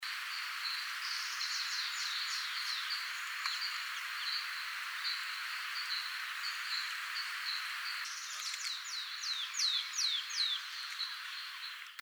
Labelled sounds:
Madagascar Cuckooshrike (Ceblepyris cinereus)
- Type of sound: call?
- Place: Ranomafana roadside, Ranomafana NP, Fianarantsoa Prov., Madagascar
- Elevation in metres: 1100
- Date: 2008-11-20 05:50
- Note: Off mic, part of flock. Natural vocalizations